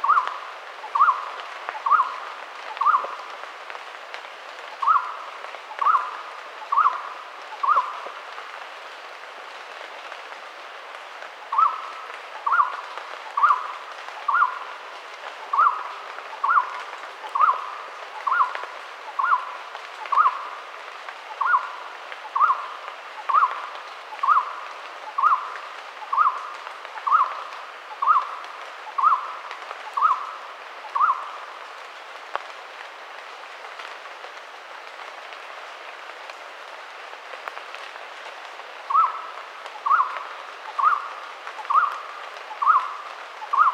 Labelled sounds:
Golden-throated Barbet (Psilopogon franklinii)
- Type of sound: song